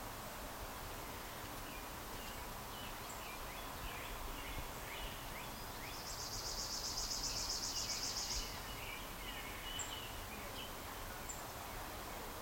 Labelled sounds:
Chipping Sparrow (Spizella passerina)
- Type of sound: song